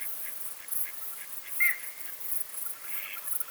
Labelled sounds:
Little Bittern (Ixobrychus minutus)
- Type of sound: flight call
- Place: Observatoire pincipal du Banc des Oiseaux (near Merville-Franceville-Plage), Calvados, Normandie, France
- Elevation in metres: 10
- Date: 2023-09-17 03:35